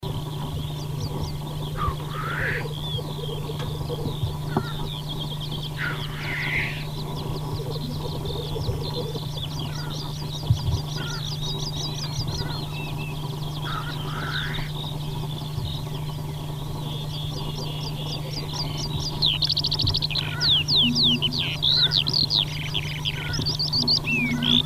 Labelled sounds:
Black Grouse (Lyrurus tetrix)
- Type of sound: call, song
- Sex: male
- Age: adult
- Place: Viseu de Sus, Maramureș County, Romania
- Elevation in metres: 1500
- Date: 2013-04-24 07:00
- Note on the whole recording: Males and females in mating site